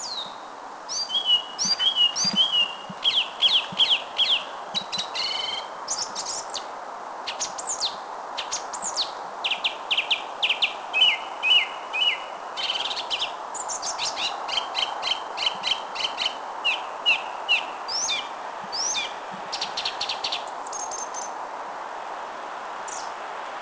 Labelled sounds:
Song Thrush (Turdus philomelos)
- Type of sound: song